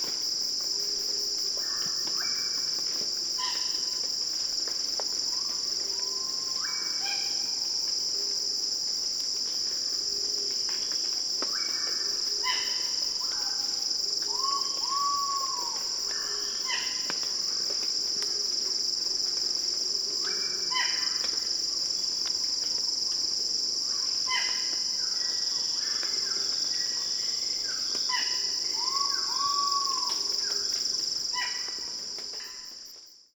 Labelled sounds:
Ivory-breasted Pitta (Pitta maxima)
- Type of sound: song